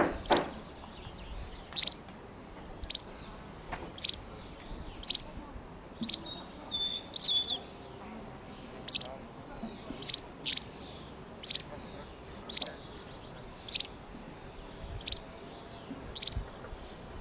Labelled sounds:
White Wagtail (Motacilla alba)